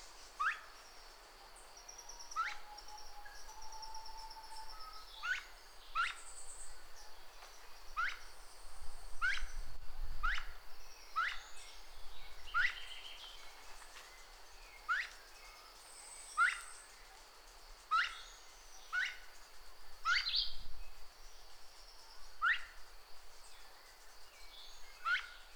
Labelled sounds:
Grey-headed Chachalaca (Ortalis cinereiceps)
- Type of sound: call
- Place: Puntarenas, Costa Rica
- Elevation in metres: 1400
- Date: 2013-05-27 12:01